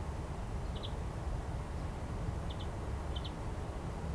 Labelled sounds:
European Greenfinch (Chloris chloris)
- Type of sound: flight call, nocturnal flight call
- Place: Châlons-en-Champagne, Marne, Grand Est, France
- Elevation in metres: 90
- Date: 2018-11-23 07:30